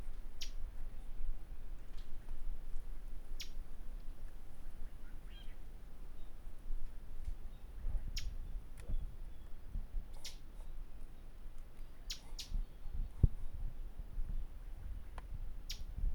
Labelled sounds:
Evergreen Forest Warbler (Bradypterus lopezi)
- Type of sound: call
- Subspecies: usambarae
- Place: Uluguru Mts., Tanzania
- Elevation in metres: 1600
- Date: 2015-11-09 08:30